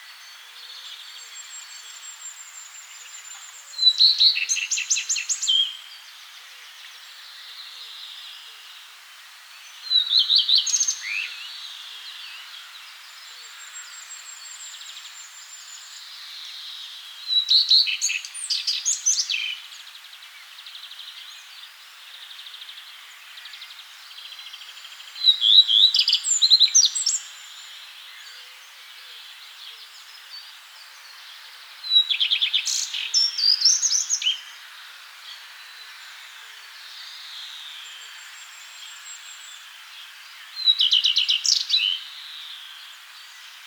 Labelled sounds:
Common Redstart (Phoenicurus phoenicurus)
- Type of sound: song